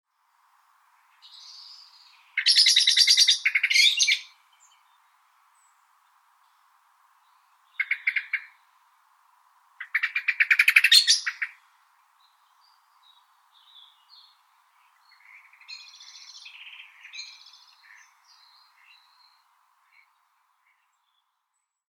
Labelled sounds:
Common Blackbird (Turdus merula)
- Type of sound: call
- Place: Clingendael Sterrebos e.o, Wassenaar, ZH, Netherlands
- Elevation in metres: 0
- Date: 2014-03-27 19:11